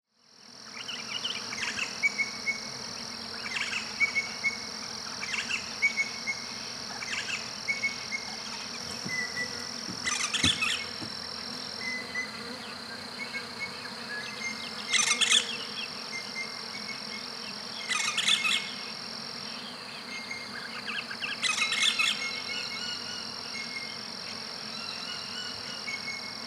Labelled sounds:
Eastern Rosella (Platycercus eximius)
- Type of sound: call
- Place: Bimbi, New South Wales, Australia
- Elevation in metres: 480
- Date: 2021-10-08 17:00